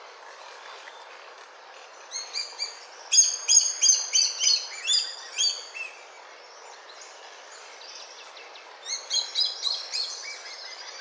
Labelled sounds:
Common Black Hawk (Buteogallus anthracinus)
- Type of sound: song
- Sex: female, male
- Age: adult
- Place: Costa del Este, near Panama City, Panama
- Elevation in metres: 0
- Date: 2020-06-11 06:49